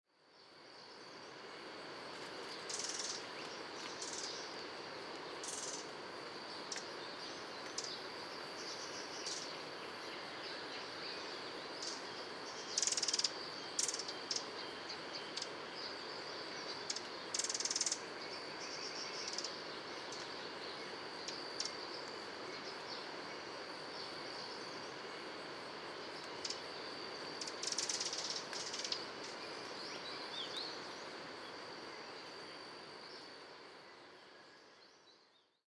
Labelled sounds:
White-shouldered Fairywren (Malurus alboscapulatus)
- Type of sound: call
- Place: Arfak Mountains, Vogelkop, Papua, Indonesia
- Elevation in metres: 1400
- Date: 2014-12-23 05:57